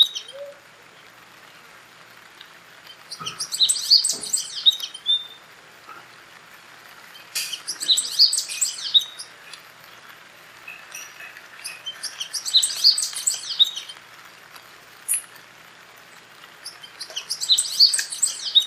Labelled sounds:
Purple-throated Euphonia (Euphonia chlorotica)
- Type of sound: song